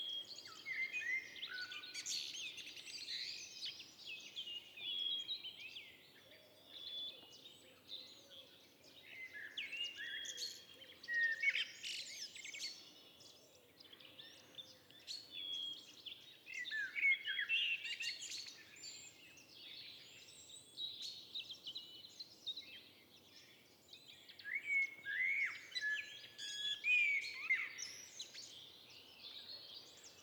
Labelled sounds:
Common Blackbird (Turdus merula)
- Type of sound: song